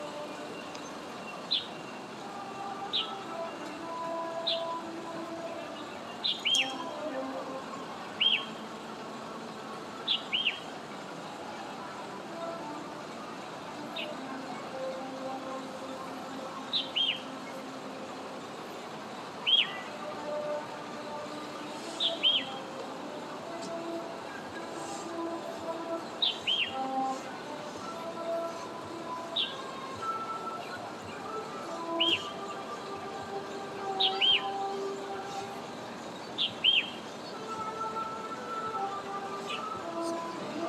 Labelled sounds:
Light-vented Bulbul (Pycnonotus sinensis)
- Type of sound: call
- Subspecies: formosae
- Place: 鳳山村 (near Hukou), Hukou Township, Hsinchu County, Taiwan
- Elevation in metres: 80
- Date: 2024-02-20 10:00
- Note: 兩種聲音都是同一隻鳥發出來的。 Both sounds are made by the same bird